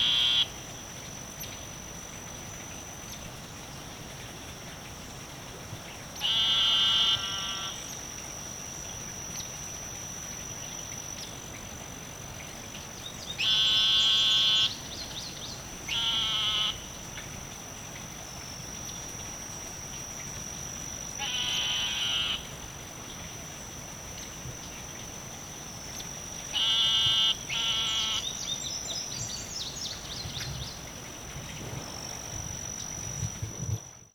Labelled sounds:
Eastern Narrow-mouthed Toad (Gastrophryne carolinensis)
- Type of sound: advertisement call